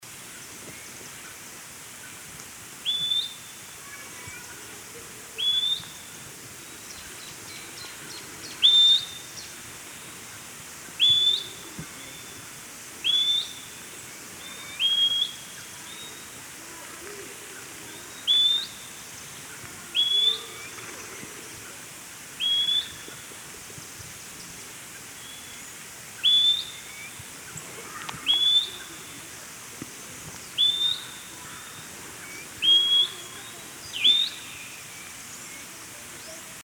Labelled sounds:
Streak-throated Bush Tyrant (Myiotheretes striaticollis)
- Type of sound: dawn song?
- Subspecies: striaticollis
- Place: Pichincha: Laguna Negra, Mojanda Mts., Ecuador
- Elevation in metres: 3400
- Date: 1992-12-06 06:00